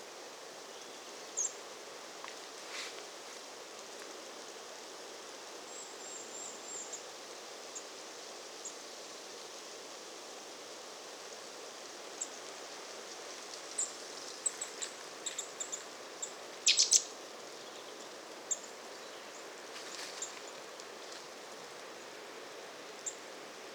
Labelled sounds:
Eurasian Nuthatch (Sitta europaea)